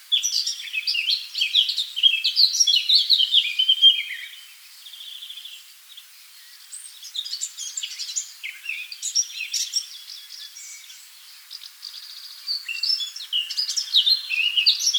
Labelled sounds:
Eurasian Blackcap (Sylvia atricapilla)
- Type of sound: song